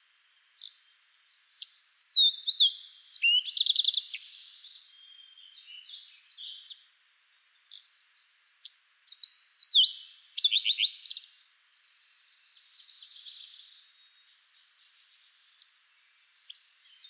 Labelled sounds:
Sooty Fox Sparrow (Passerella unalaschcensis)
- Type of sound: song